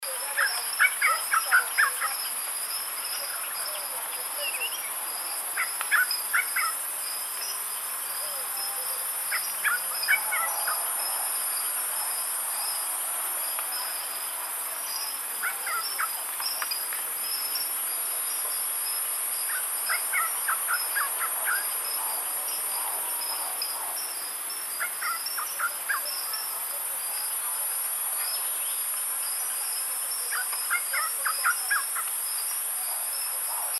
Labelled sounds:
Stripe-faced Greenbul (Arizelocichla striifacies)
- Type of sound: song
- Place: Taita Hills, Ngangao Forest, Kenya
- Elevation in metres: 1800
- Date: 2018-12-01 15:54